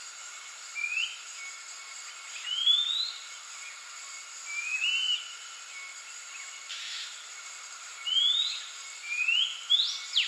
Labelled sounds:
Black-thighed Falconet (Microhierax fringillarius)
- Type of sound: call